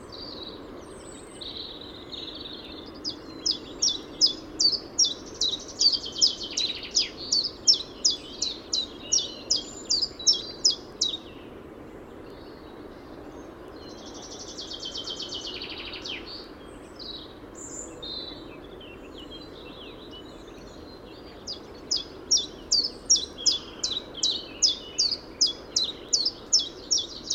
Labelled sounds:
Common Chiffchaff (Phylloscopus collybita)
- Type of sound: song